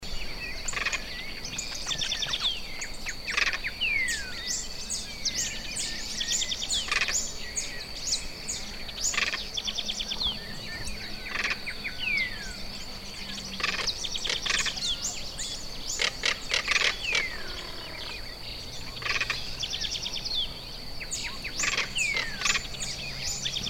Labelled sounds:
Crested Caracara (Caracara plancus)
- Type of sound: call
- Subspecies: plancus
- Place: Salta: Vaqueros 1355 m, Argentina
- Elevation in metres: 1355
- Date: 2019-11-26 06:28
- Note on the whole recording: 2 birds perched in treetop and being mobbed by flying Chimango Caracara